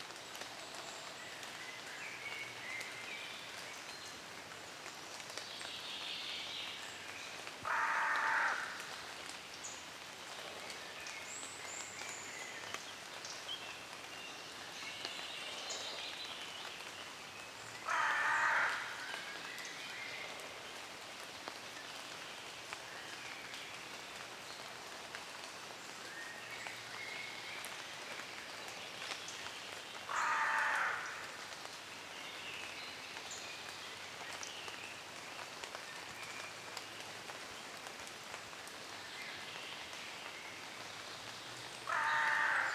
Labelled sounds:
Hooded Crow (Corvus cornix)
- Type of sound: call